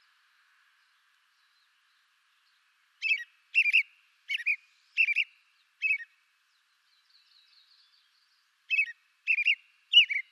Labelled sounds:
American Robin (Turdus migratorius)
- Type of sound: song